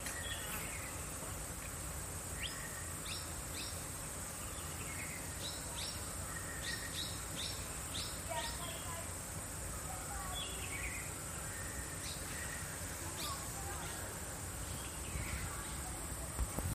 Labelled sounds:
Plum-headed Parakeet (Psittacula cyanocephala)
- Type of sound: call
- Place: Dehradun, Dehradun, Uttarakhand, India
- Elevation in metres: 600
- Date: 2016-04-14 18:00
- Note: A lone bird on a tall almost barren tree calling